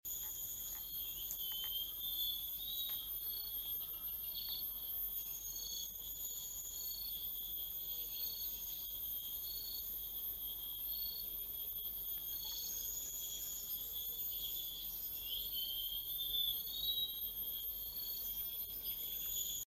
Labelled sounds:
Scaly-crowned Babbler (Malacopteron cinereum)
- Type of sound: call, song
- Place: Taman Negara national park, Malaysia
- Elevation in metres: 110
- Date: 2018-08-04 08:45
- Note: The bird wasn't seen, i'm not 100% sure of the ID